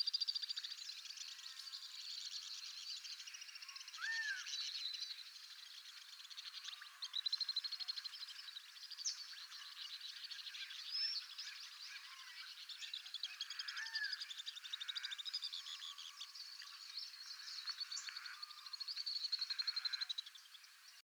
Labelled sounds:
White-throated Swift (Aeronautes saxatalis)
- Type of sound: call